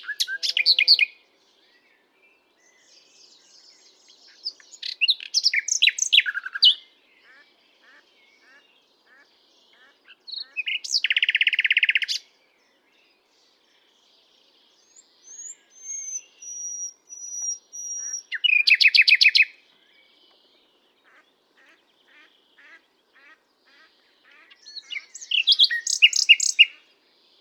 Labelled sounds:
Common Nightingale (Luscinia megarhynchos)
- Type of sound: song